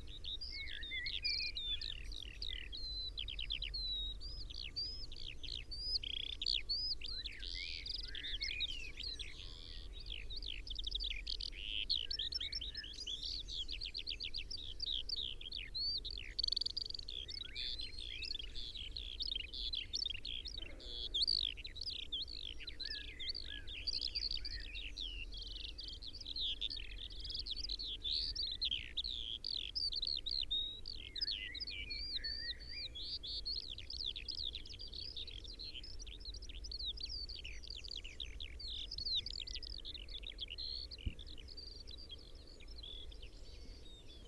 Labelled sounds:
Eurasian Skylark (Alauda arvensis)
- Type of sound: song